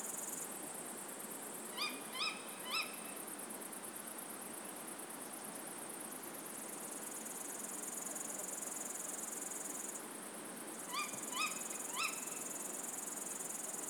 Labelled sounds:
Tawny Owl (Strix aluco)
- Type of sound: call